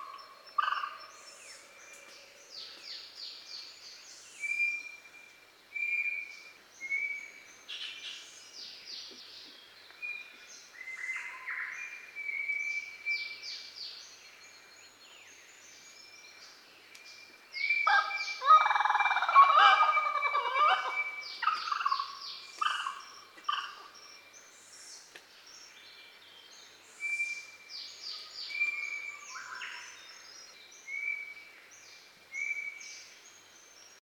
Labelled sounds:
Grey-headed Robin (Heteromyias cinereifrons)
- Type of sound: song